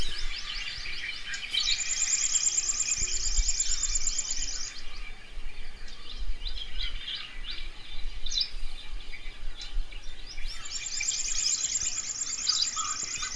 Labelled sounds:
Jerdon's Bush Lark (Mirafra affinis)
- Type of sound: call
- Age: adult
- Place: Salim Ali Centre for Ornithology and Natural History, Anaikatti, Coimbatore, Tamil Nadu, India
- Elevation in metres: 650
- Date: 2020-03-13 07:30